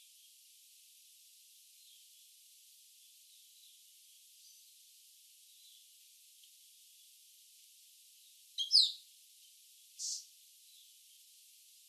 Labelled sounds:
Striolated Manakin (Machaeropterus striolatus)
- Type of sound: song